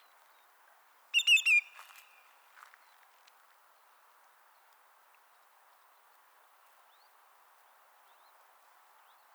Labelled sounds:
Greater Yellowlegs (Tringa melanoleuca)
- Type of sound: call
- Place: Smith Bybee Wetlands, North Portland, Multnomah County, Oregon, United States
- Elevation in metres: 0
- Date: 2021-09-06 11:20